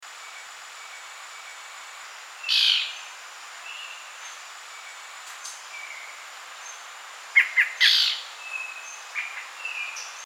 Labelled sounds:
Dusky Antbird (Cercomacroides tyrannina)
- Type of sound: call
- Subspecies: crepera
- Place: Carara NP Loop trail, Costa Rica
- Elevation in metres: 90
- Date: 2016-11-20 12:35